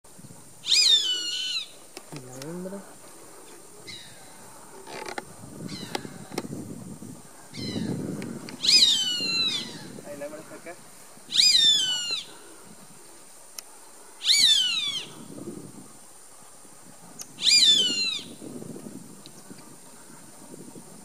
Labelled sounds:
Roadside Hawk (Rupornis magnirostris)
- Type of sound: call
- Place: Chinameca, Chinameca, Veracruz, Veracruz, Mexico
- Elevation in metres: 40
- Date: 2024-01-20 15:00